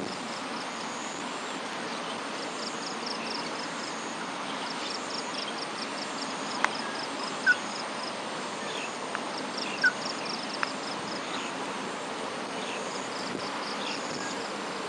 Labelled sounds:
Ruddy-breasted Crake (Zapornia fusca)